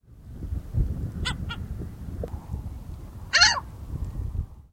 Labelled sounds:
Ring-billed Gull (Larus delawarensis)
- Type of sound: call
- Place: United States Benson, Cache County, Utah, United States
- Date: 2011-03-27 18:10